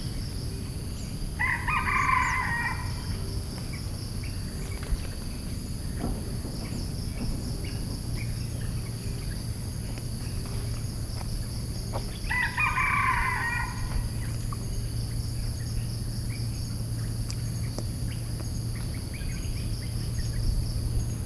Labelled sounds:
Red Junglefowl (Gallus gallus)
- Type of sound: call
- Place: Pulau Ubin, Singapore
- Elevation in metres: 0
- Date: 2021-07-24 09:16